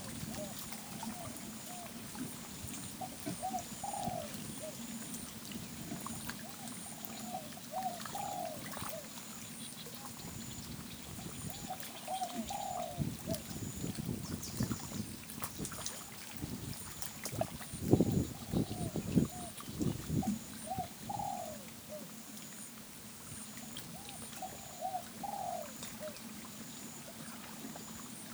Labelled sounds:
Spotted Dove (Spilopelia chinensis)
- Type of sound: song